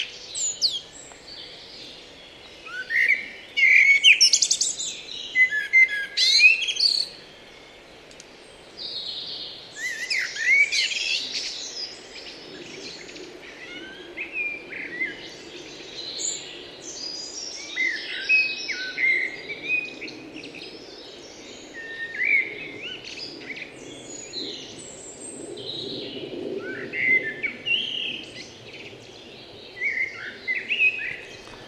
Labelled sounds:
Common Blackbird (Turdus merula)